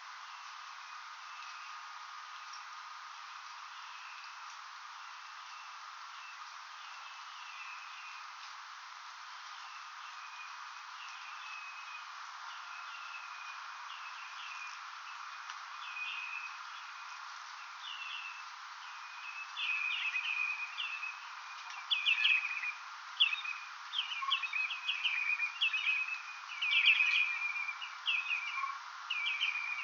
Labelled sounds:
Common Redshank (Tringa totanus)
- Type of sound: flight call
- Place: tuin Guus, Laplacestraat Amsterdam, Netherlands
- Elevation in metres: 0
- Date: 2019-07-24 02:26